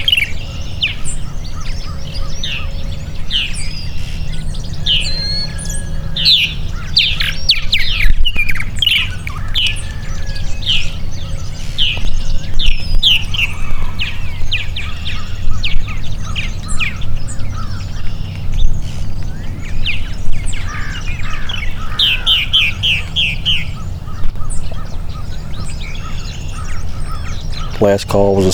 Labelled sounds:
Purple Martin (Progne subis)